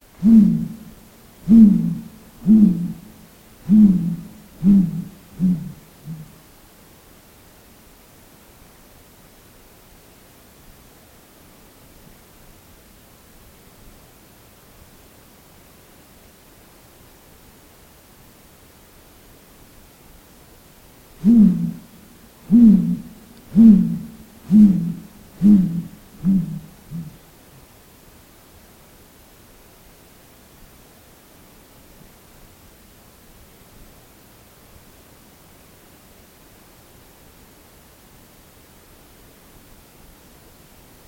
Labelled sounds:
Great Grey Owl (Strix nebulosa)
- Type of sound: song
- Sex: male
- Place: Leivonmäki, Joutsa, Central Finland, Finland
- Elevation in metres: 130
- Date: 2012-04-07 07:00